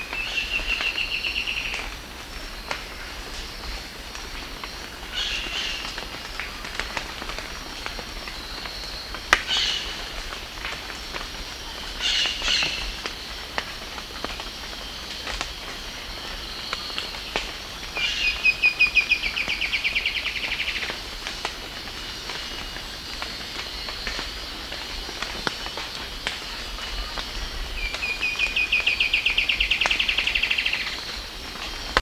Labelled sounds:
Pygmy Antwren (Myrmotherula brachyura)
- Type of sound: song